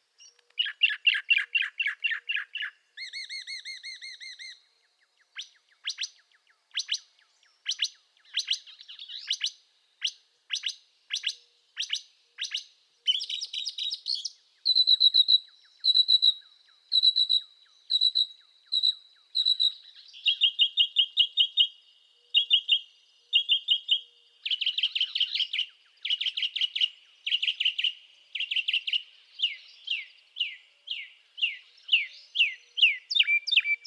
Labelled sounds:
Northern Mockingbird (Mimus polyglottos)